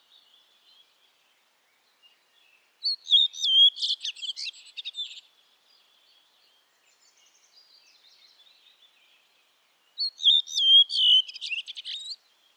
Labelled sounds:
Redwing (Turdus iliacus)
- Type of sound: song